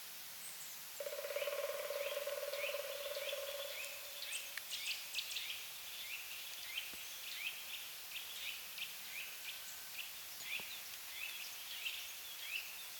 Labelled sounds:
Black Woodpecker (Dryocopus martius)
- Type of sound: drumming
- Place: Bratina, Općina Pisarovina, Zagreb County, Croatia
- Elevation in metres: 200
- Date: 2022-02-09 09:45